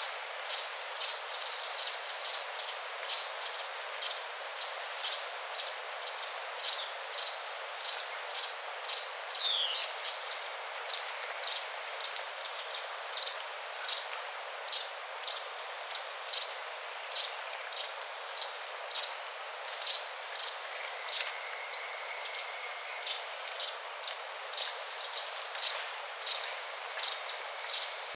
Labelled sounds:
Yellow-bellied Tanager (Ixothraupis xanthogastra)
- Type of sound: begging call